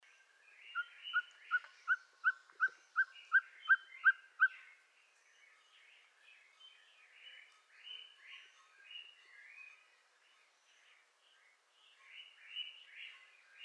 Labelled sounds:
Ferruginous Pygmy Owl (Glaucidium brasilianum)
- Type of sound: song
- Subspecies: cactorum
- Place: Cañón Cieneguilla, Alamos, Sonora, MX, Mexico
- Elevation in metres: 400
- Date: 2018-07-22 08:08
- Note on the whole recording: this is the second recording of individual no 2, as I have labelled them today, based on location, or a new one; the other is XC447869; it then flew over to near the horribly loud grosbeak, resulting in gain adjustments to the detriment of the pygmy-owl recording; counter-singing to No 1 (XC447867), which is in the background now; not seen